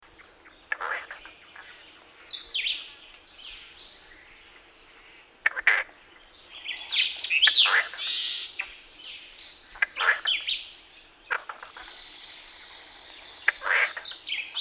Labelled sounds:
Great Lizard Cuckoo (Coccyzus merlini)
- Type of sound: call
- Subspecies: bahamensis
- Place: Maiden Hair Coppice, North Andros, Bahamas
- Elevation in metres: 20
- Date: 2016-05-22 07:20
- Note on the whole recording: calls from the same pair as in XC331781, in response to playback